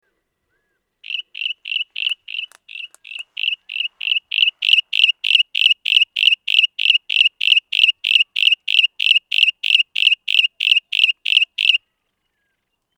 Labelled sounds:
Brown-tailed Apalis (Apalis flavocincta)
- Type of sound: song
- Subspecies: flavocincta
- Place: Negele - Filtu Road, 32 km east of Negele, Ethiopia
- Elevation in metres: 1200
- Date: 2015-01-04 10:00
- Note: song from one of the same pair as in XC268491, in response to playback